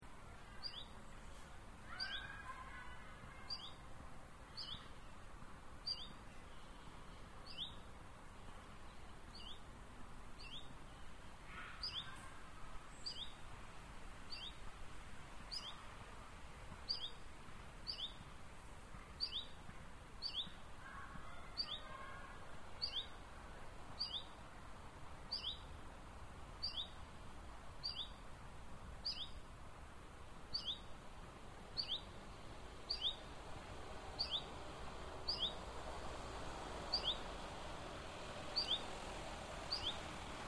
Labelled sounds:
Common Chiffchaff (Phylloscopus collybita)
- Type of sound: call
- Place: Netherlands Cromvliet, Rijswijk, ZH, Netherlands
- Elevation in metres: -3
- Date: 2009-07-10 21:00